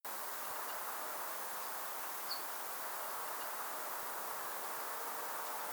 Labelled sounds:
Ortolan Bunting (Emberiza hortulana)
- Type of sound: flight call
- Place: Arnhem, Arnhem, Gelderland, Netherlands
- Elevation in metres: 10
- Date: 2019-09-09 06:40